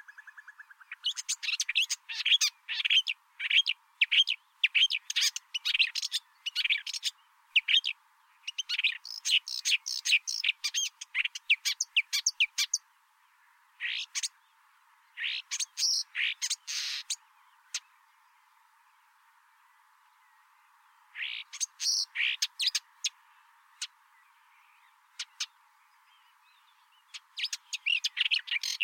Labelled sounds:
Marsh Warbler (Acrocephalus palustris)
- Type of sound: song